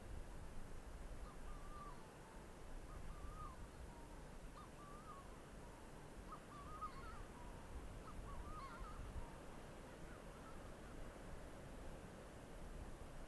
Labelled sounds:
Manx Shearwater (Puffinus puffinus)
- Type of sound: flight call, nocturnal flight call
- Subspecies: puffinus
- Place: Rùm, Highland Council, Scotland, United Kingdom
- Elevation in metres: 10
- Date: 2021-04-17 04:08